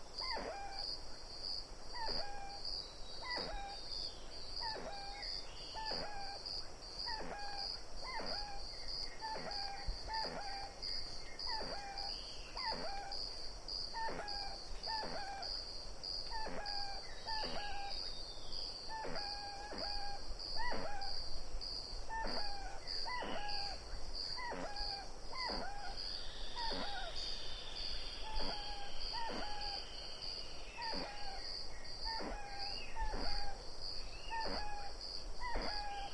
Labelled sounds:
Spix's Guan (Penelope jacquacu)